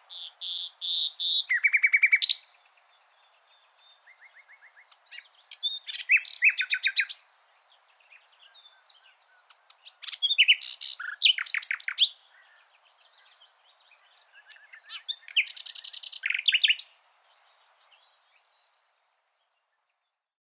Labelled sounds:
Common Nightingale (Luscinia megarhynchos)
- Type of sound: song